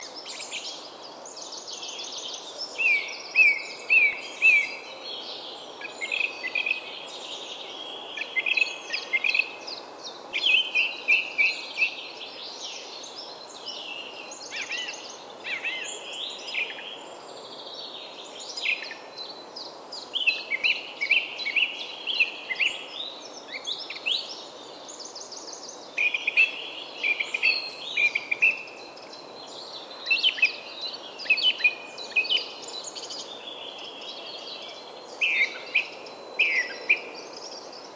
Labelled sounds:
Song Thrush (Turdus philomelos)
- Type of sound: song
- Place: Siebentischwald, Augsburg, Bavarian Swabia, Bavaria, Germany
- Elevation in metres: 500
- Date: 2014-03-30 09:00